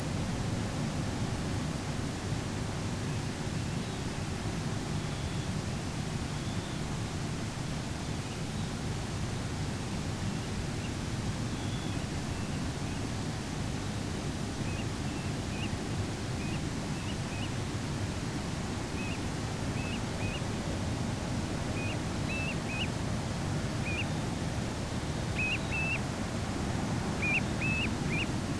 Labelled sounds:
Common Ringed Plover (Charadrius hiaticula)
- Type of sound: nocturnal flight call
- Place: Tory Island, County Donegal, County Donegal, Ireland
- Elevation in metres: 10
- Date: 2021-09-03 03:00